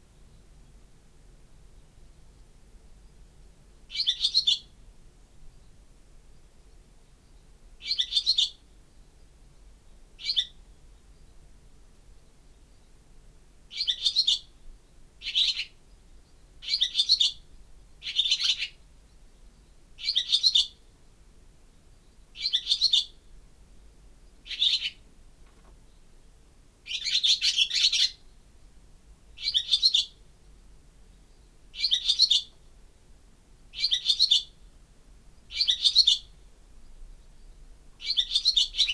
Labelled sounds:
Barn Swallow (Hirundo rustica)
- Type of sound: call